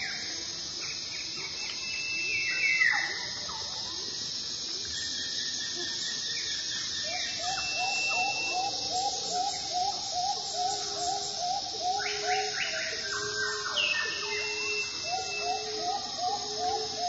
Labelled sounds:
Amboyna Cuckoo-Dove (Macropygia amboinensis)
- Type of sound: song